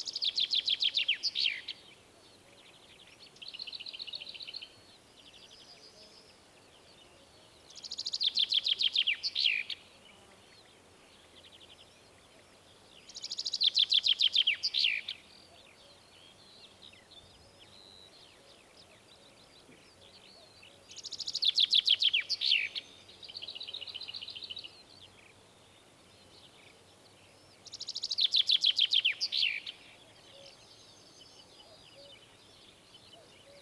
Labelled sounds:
Common Chaffinch (Fringilla coelebs)
- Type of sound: song